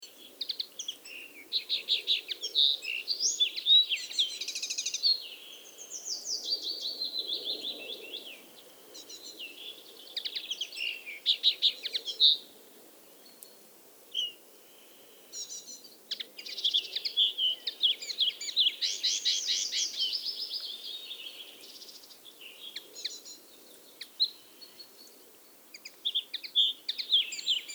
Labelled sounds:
Common Linnet (Linaria cannabina)
- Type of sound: imitation, song
- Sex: male
- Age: adult
- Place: Stange, Innlandet, Norway
- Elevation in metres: 150
- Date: 2021-05-18 15:57
- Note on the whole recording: Mimicry of European Pied Flycatcher